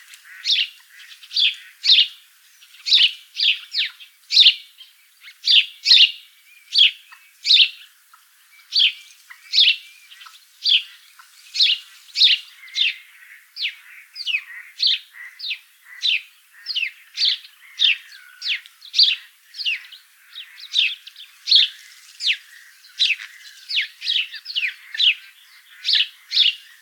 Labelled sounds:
Eurasian Tree Sparrow (Passer montanus)
- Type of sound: call
- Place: Vauvert, Gard, Occitanie, France
- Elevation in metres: 0
- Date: 2017-03-11 06:30